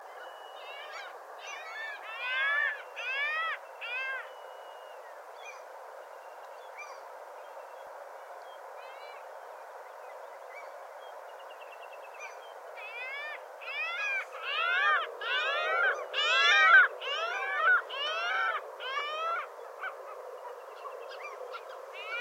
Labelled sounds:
Parasitic Jaeger (Stercorarius parasiticus)
- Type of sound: call, flight call
- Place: Brensholmenmyra, Tromsø, Troms, Norway
- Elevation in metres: 40
- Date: 2016-05-27 00:00
- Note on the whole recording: Zoom H5 - Telinga stereo